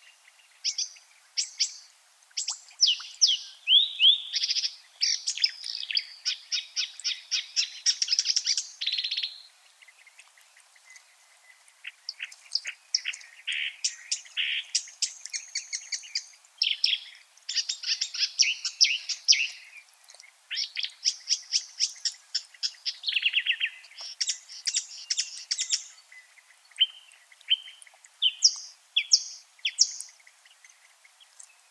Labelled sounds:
Marsh Warbler (Acrocephalus palustris)
- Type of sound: song